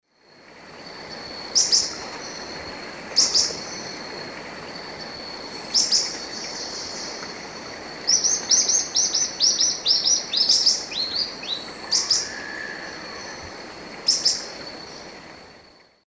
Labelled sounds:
Spot-backed Antbird (Hylophylax naevius)
- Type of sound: call, duet
- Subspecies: theresae
- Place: Napo: km 11.6 Narupa-Loreto road, Ecuador
- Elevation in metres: 1350